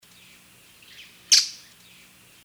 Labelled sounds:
Flammulated Treehunter (Thripadectes flammulatus)
- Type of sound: call
- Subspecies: flammulatus
- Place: Pichincha: Tandayapa ridge 3 km SSW Tandayapa, Ecuador
- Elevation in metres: 2300
- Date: 1993-10-01 08:00